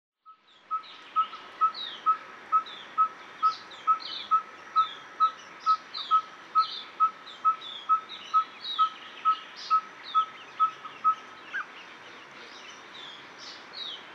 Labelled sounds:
Red-fronted Tinkerbird (Pogoniulus pusillus)
- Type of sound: song
- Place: Oribi gorge, Kwazulu-Natal, South Africa
- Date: 2014-10-30 16:00